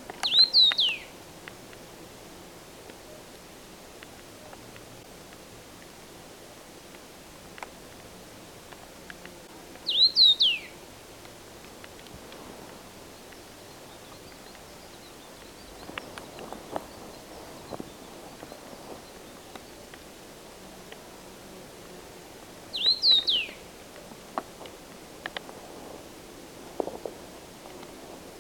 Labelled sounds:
Common Rosefinch (Carpodacus erythrinus)
- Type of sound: song